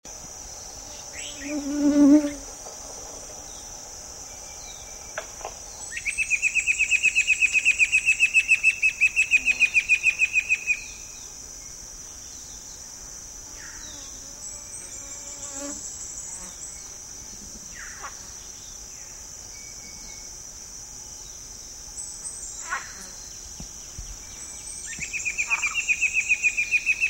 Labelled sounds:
Large Woodshrike (Tephrodornis virgatus)
- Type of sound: song
- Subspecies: pelvicus
- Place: Dibru Saikhowa National Park, Assam, India
- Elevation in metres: 120
- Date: 2013-03-28 08:30